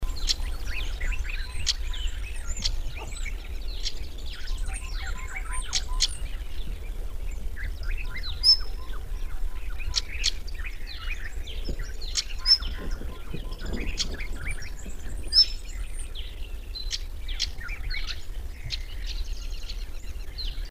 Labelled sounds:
African Stonechat (Saxicola torquatus)
- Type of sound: call
- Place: Udekwa ranger station, Iringa, Tanzania
- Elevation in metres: 1200
- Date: 2011-10-31 06:12
- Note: Bird seen calling from a tree at very close range. Maybe an alarm call or a contact call